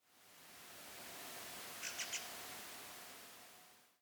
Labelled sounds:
Ring Ouzel (Turdus torquatus)
- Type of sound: flight call, nocturnal flight call
- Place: Tarnos, Landes, Nouvelle-Aquitaine, France
- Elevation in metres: 40
- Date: 2018-10-18 05:30